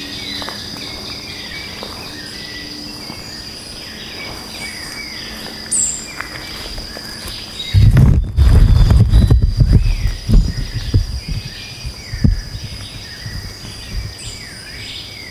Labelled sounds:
Plain-winged Woodcreeper (Dendrocincla turdina)
- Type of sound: song